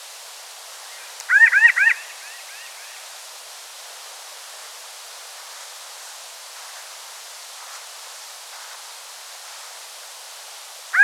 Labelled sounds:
Pinyon Jay (Gymnorhinus cyanocephalus)
- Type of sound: call